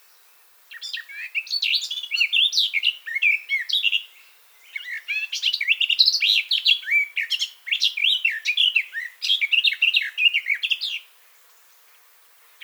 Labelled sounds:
Garden Warbler (Sylvia borin)
- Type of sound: song